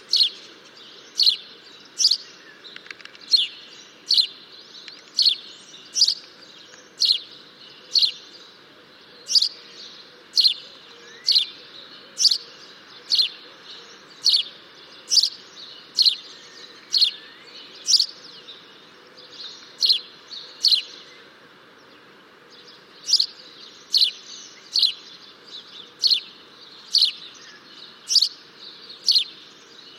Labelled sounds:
House Sparrow (Passer domesticus)
- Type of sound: song